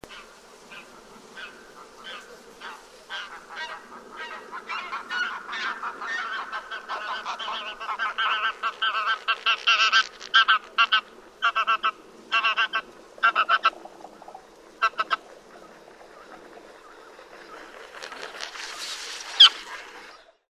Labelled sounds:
Greylag Goose (Anser anser)
- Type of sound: flight call
- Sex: female, male
- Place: Gmina Zatory (near Burlaki), pułtuski, mazowieckie, Poland
- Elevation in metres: 70
- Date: 2020-02-09 16:30